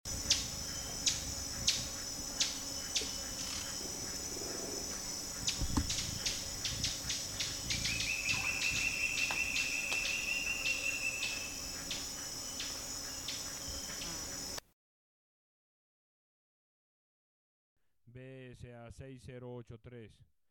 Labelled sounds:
Fiery Topaz (Topaza pyra)
- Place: PNN Chiribiquete, cunaré- Amú, Colombia
- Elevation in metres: 350
- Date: 2001-01-02